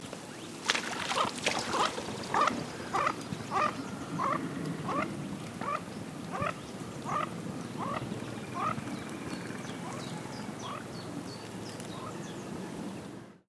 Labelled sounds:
Mandarin Duck (Aix galericulata)
- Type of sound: flight call
- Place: Radelfingen, Aarberg, Bern, Switzerland
- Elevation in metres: 460
- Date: 2018-03-23 13:30
- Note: a couple taking off